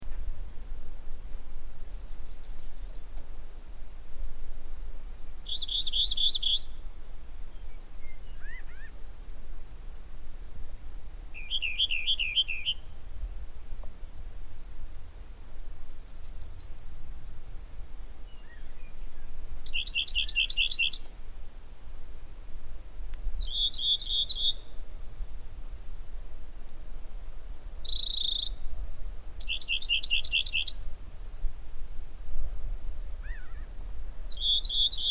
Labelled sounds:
Rock Wren (Salpinctes obsoletus)
- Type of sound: song
- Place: BLM Rd 4742, Disappointment Valley, San Miguel County, Colorado, United States
- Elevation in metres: 1900
- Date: 2014-05-25 09:20
- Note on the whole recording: Bird perched on treetop in PJ, about 15m from mic